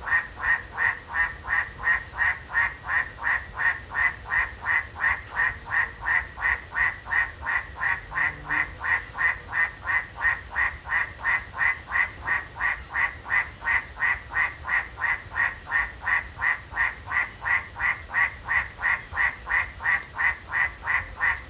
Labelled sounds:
Forbes's Forest Rail (Rallicula forbesi)
- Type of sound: song